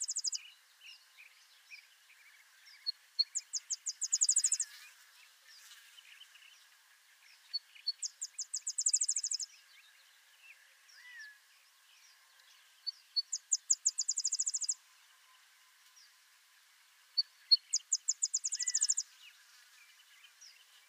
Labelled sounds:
Rufous-winged Sparrow (Peucaea carpalis)
- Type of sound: song